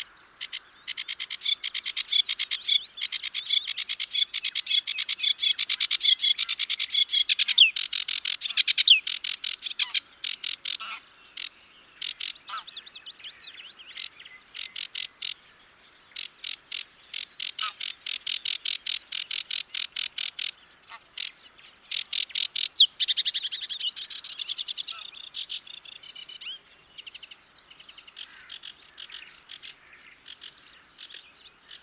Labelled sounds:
Sedge Warbler (Acrocephalus schoenobaenus)
- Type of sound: song